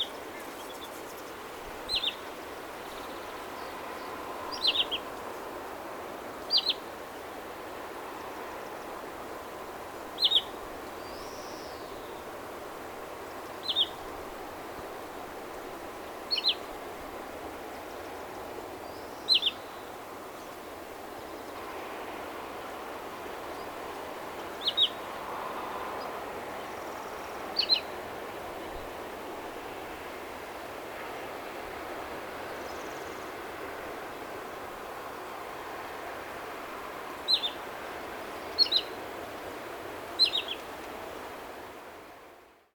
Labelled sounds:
Wood Sandpiper (Tringa glareola)
- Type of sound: call